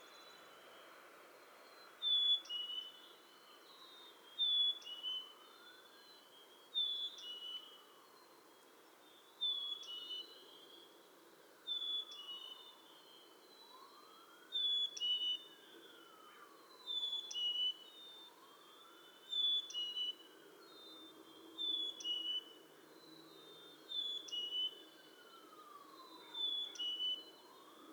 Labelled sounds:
Black-capped Chickadee (Poecile atricapillus)
- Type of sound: song